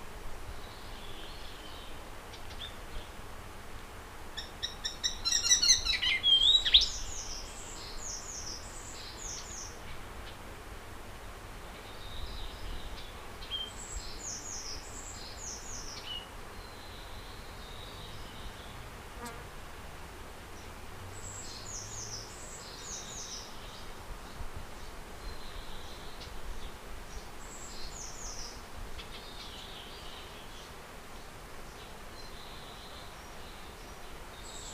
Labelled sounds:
Icterine Warbler (Hippolais icterina)
- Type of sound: song